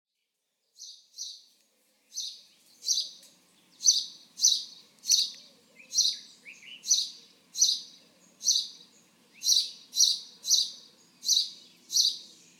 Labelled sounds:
House Sparrow (Passer domesticus)
- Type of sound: call
- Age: juvenile
- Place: Elardus Park, Pretoria, Gauteng, South Africa
- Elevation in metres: 1500
- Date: 2016-09-24 10:30
- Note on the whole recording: A long cut of a juvenile bird calling from near its nest in my roof. An alien species in South Africa (and indeed in much of the world). Another alien - the Common Myna - can be heard in the background